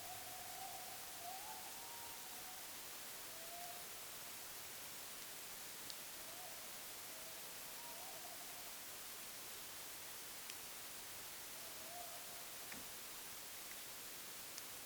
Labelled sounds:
Tawny Owl (Strix aluco)
- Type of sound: song